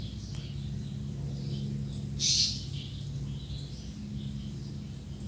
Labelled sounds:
Broad-billed Flycatcher (Myiagra ruficollis)
- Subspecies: mimikae